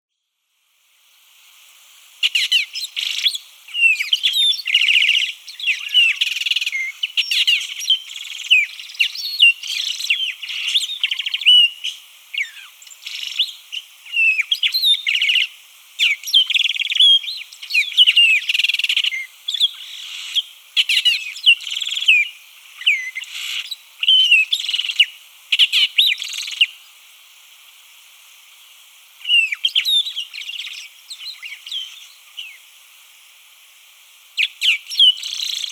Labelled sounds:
Austral Blackbird (Curaeus curaeus)
- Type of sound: song
- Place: PN Lago Puelo, Chubut, Argentina